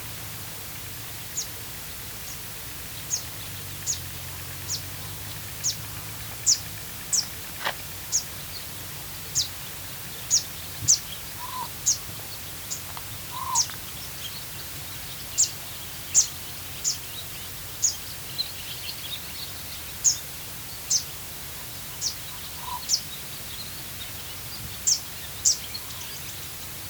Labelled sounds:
Zitting Cisticola (Cisticola juncidis)
- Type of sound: song
- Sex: male
- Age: adult
- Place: Miajadas (near Madrigalejo), Cáceres, Extremadura, Spain
- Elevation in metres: 300
- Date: 2020-02-08 11:00